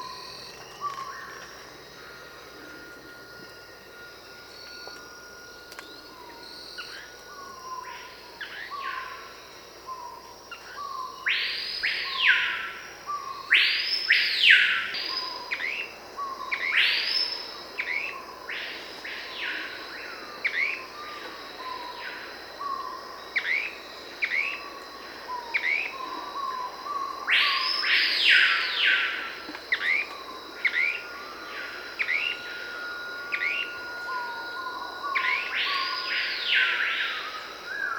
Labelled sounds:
Opal-crowned Manakin (Lepidothrix iris)